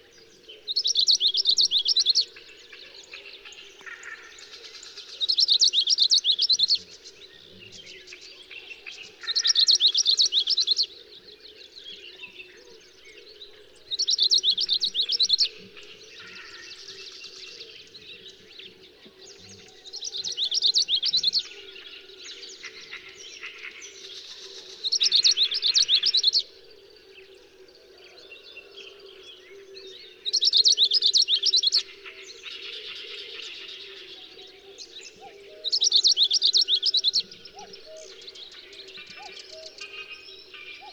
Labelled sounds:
Long-tailed Rosefinch (Carpodacus sibiricus)
- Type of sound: song